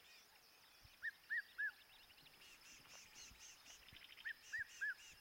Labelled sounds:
Red-chested Cuckoo (Cuculus solitarius)
- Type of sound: song
- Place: Satao Elerai, Kajiado County, Kenya
- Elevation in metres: 1500
- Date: 2017-12-26 08:00